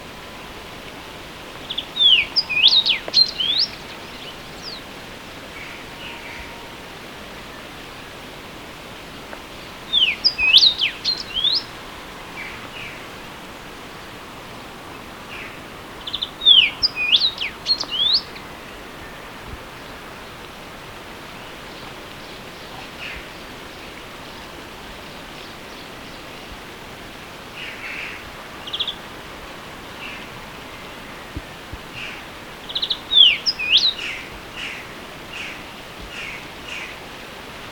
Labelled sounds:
Common Rosefinch (Carpodacus erythrinus)
- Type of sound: song
- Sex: male
- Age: adult
- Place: Dam, Wieringen, Noord-Holland, Netherlands
- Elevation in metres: 10
- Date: 2000-07-01
- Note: Same bird as XC632423. Somewhat aberrant song type